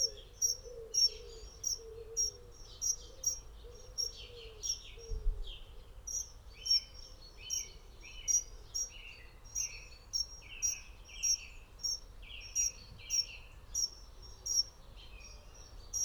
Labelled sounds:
Dunnock (Prunella modularis)
- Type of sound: call